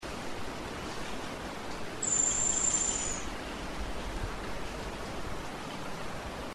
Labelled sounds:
Speckle-chested Piculet (Picumnus steindachneri)
- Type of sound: song
- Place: Gocta, near Chachapoyas, Amazonas, Peru
- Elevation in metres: 1650
- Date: 2006-05-28 10:00